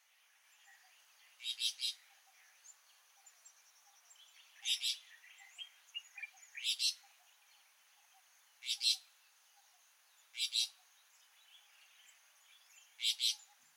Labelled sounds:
Yellow-billed Shrike (Corvinella corvina)
- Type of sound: call
- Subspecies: corvina
- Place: Diembéring (dunes), Oussouye, Casamance, Senegal
- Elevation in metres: 5
- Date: 2016-10-13 07:30